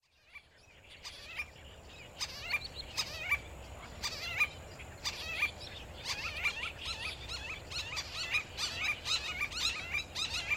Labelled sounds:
White-tailed Lapwing (Vanellus leucurus)
- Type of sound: alarm call, call
- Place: Al Wathba Wetland Reserve, United Arab Emirates
- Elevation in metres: 20
- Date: 2015-04-30 19:00
- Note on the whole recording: Agitated birds calling at dusk as circling round the recorder. Territory nearby and at least one small chick seen earlier in the visit. This site is one of only two in the country at which the species regularly breeds